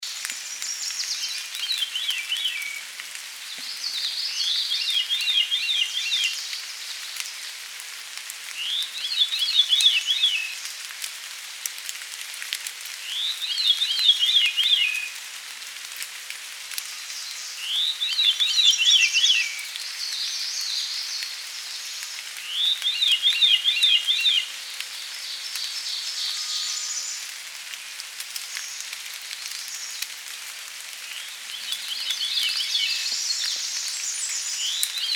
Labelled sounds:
Veery (Catharus fuscescens)
- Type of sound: song
- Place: High Point State Park, Montague, Sussex County, New Jersey, United States
- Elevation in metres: 350
- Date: 2012-05-15 12:35
- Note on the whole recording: Possibly response to playback from a bird 2m up in understory of leafing-out deciduous forest. After moderate rain all morning, still heavy drip